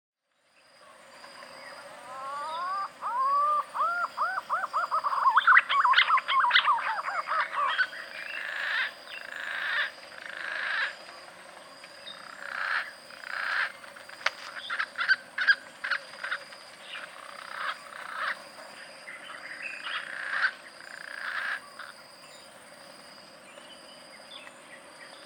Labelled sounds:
Pink-necked Green Pigeon (Treron vernans)
- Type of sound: call, song, song and call
- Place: Kuala Selangor, Selangor, Malaysia
- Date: 2014-06-08 17:30